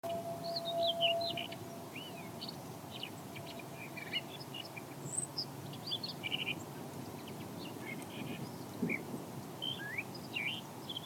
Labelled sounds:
Common Whitethroat (Curruca communis)
- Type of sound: song
- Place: Augsburg, Siebenbrunn, wagu.wis, Germany
- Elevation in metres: 500
- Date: 2017-04-22 10:00
- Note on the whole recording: "subsong" -- at the edge of mixed forest at a large meadow (mainly agriculturally unused) - sound was trapped > habi:wise.bus-letz -- this ID is difficulty to analyze: "not seen" .....it could be perhaps "Sylvia atricapilla subsong, too"?